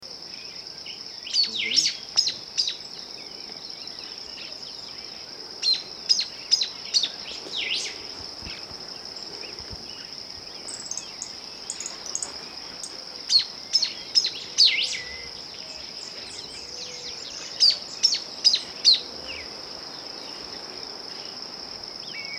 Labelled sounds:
Little Thornbird (Phacellodomus sibilatrix)
- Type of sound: song
- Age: adult
- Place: Barra do Quaraí, Rio Grande do Sul, Brazil
- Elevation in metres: 50
- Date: 2019-11-25 07:00